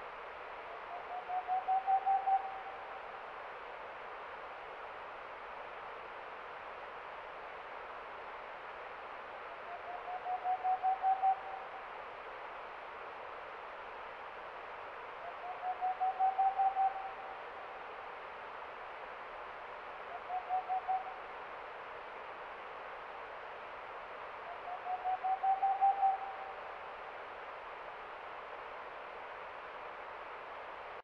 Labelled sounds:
Boreal Owl (Aegolius funereus)
- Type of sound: song